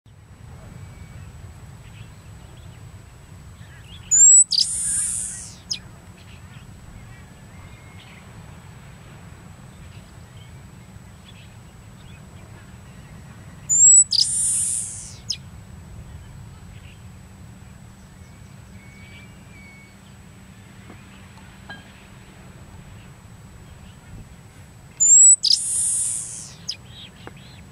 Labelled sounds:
Grey Warbler-Finch (Certhidea fusca)
- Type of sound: song
- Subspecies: cinerascens
- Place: Isla Española, Galapagos, Ecuador
- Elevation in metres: 10
- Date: 2007-03-17 14:00
- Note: Time is not exact. Along trail near Punta Suarez. Bird was perched on a nearly vertical bare branch next to trail, facing camera, turning head through nearly 180 degrees in between bouts of song. Sound file was extracted from video recording